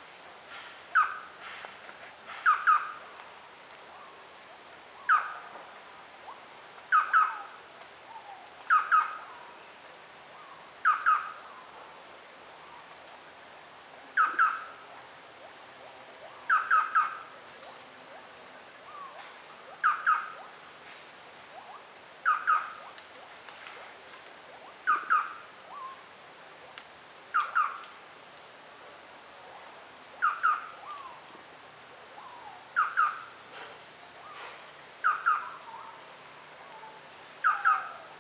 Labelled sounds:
Orange-breasted Trogon (Harpactes oreskios)
- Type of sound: call